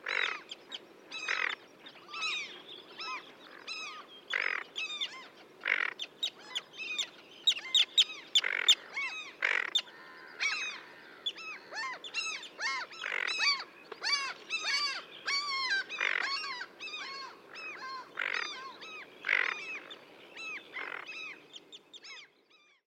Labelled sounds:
Tufted Duck (Aythya fuligula)
- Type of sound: call